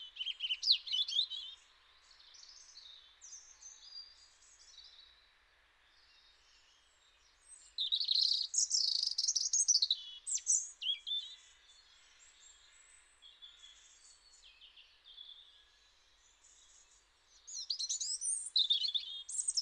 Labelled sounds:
European Robin (Erithacus rubecula)